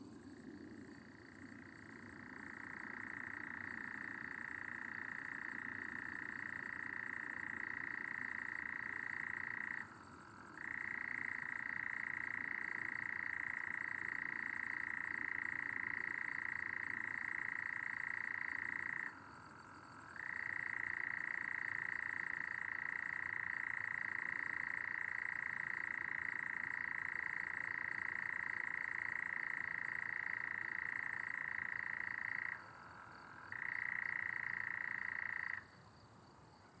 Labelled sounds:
European Nightjar (Caprimulgus europaeus)
- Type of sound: song
- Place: Arrondissement de Saint-Jean-d'Angély (near Bords), Charente-Maritime, Nouvelle-Aquitaine, France
- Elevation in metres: 20
- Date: 2022-07-10 22:30